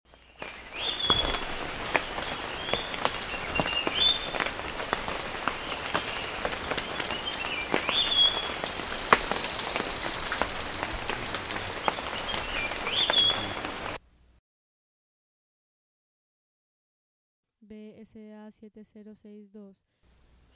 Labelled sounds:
Russet-crowned Warbler (Myiothlypis coronata)
- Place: PNN Cueva de los Guácharos, Colombia
- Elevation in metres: 1810
- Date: 2000-01-11